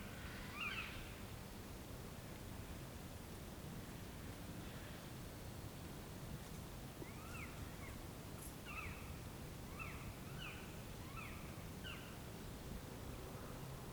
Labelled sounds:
Black Woodpecker (Dryocopus martius)